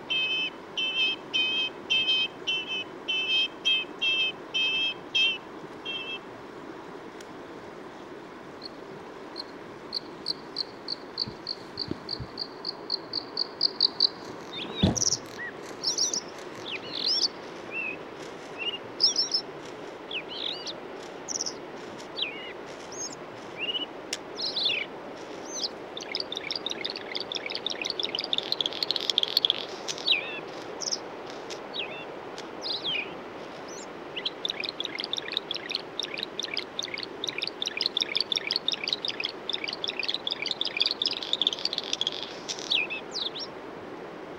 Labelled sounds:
Bluethroat (Luscinia svecica)
- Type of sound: song